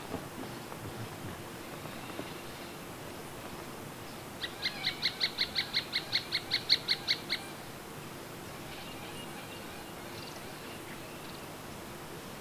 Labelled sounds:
Little Woodpecker (Veniliornis passerinus)
- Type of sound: call